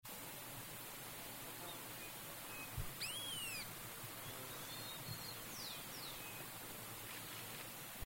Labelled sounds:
Long-tailed Tyrant (Colonia colonus)
- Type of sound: call
- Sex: female
- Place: Porto Ferreira, São Paulo, Brazil
- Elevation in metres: 600
- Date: 2010-11-11 10:30
- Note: female in front of the nest, FNJV 30213